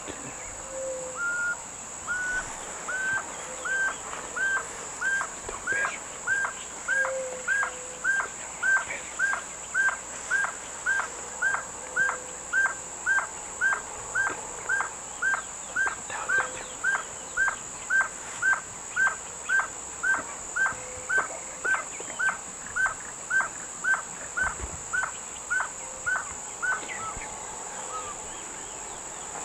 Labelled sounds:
Two-banded Puffbird (Hypnelus bicinctus)
- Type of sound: song
- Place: Finca Altamira, Vereda Guaracuara, San Luis de Palenque, Casanare, Colombia
- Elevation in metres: 170
- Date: 2012-07-09 11:00
- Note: Bosque de galeria.Reference:OHMJPLDB100